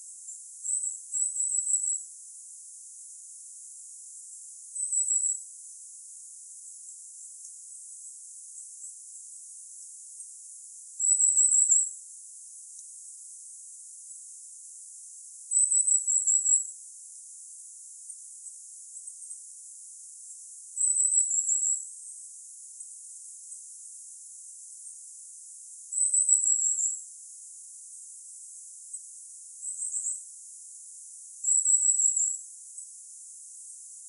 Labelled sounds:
Goldcrest (Regulus regulus)
- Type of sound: call